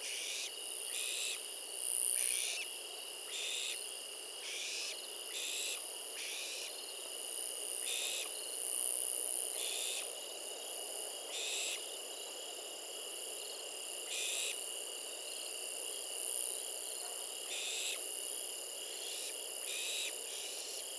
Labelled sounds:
American Barn Owl (Tyto furcata)